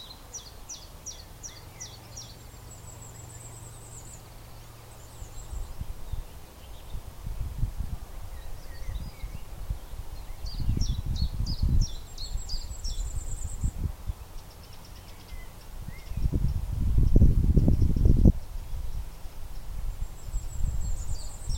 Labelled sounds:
Common Firecrest (Regulus ignicapilla)
- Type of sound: song